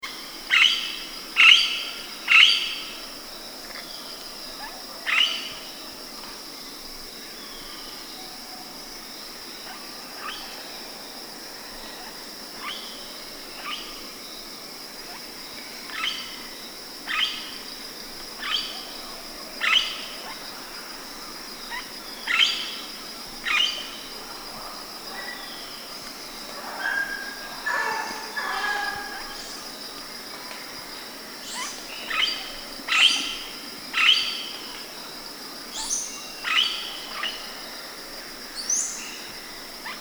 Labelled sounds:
Blue-headed Parrot (Pionus menstruus)
- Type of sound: canto
- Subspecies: reichenowi
- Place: RPPN Estação Veracel, Porto Seguro-BA, Bahia, Brazil
- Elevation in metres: 80
- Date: 2016-09-14 06:10